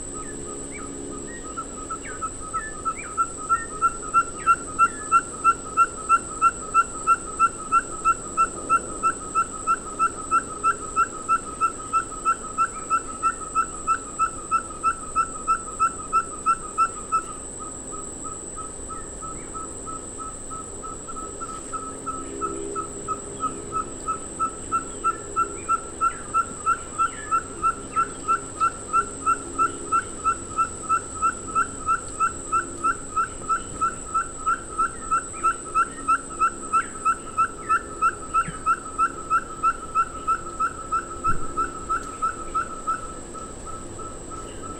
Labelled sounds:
Ferruginous Pygmy Owl (Glaucidium brasilianum)
- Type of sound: song
- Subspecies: ridgwayi
- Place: Chemuyil predio el venado Tulum, Quintana Roo, Mexico
- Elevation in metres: 10
- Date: 2018-06-25 17:30
- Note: wildtronics mono amplyfied Tascam DR05 two birds